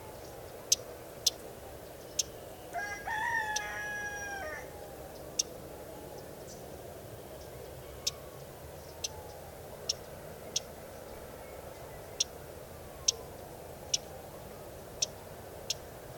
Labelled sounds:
Belding's Yellowthroat (Geothlypis beldingi)
- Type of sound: call